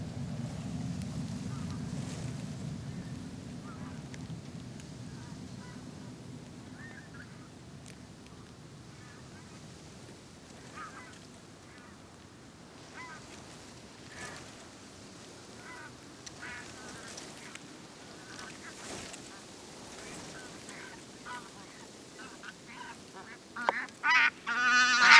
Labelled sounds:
Pink-footed Goose (Anser brachyrhynchus)
- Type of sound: flight call
- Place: Eastern Region, Iceland
- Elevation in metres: 440
- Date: 2018-08-02 09:00